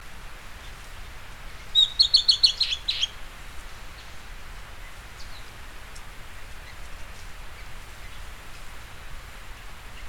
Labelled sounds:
Bertoni's Antbird (Drymophila rubricollis)
- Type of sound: song
- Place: Itatiaia National Park, Rio de Janeiro, Brazil
- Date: 2004-07-29 16:30
- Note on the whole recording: ID certainty 100%. (Archiv. tape 327 side A track 16 seq. A)